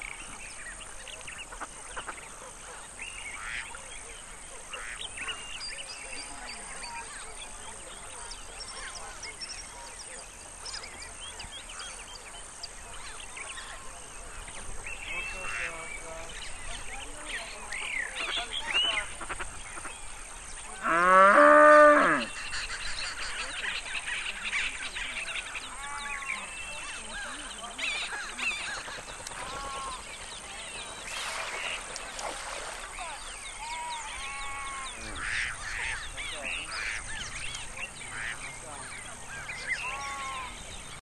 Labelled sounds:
Yellow-billed Duck (Anas undulata)
- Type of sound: call